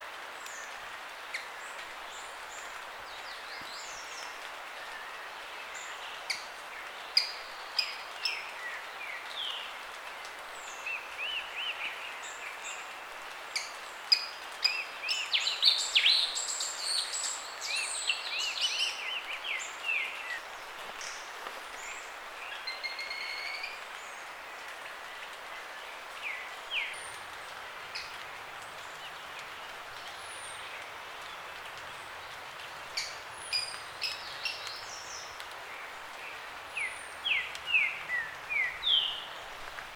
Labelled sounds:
Brown-breasted Bamboo Tyrant (Hemitriccus obsoletus)
- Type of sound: call, song
- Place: Estação Ecológica de Bananal, Bananal, São Paulo, Brazil
- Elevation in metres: 1400
- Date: 2012-11-03 9:45